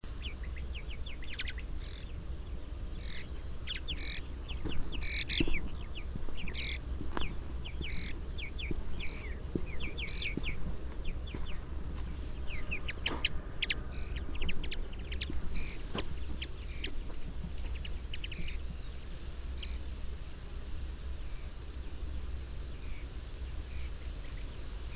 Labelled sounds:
Common Linnet (Linaria cannabina)
- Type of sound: call, song
- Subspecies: cannabina
- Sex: female, male
- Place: Janowica village, Poland
- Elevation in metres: 170
- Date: 2012-05-16 09:00
- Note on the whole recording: Beginning with the female building the nest, adored by male (1,3s) and after the while completed with song of male near by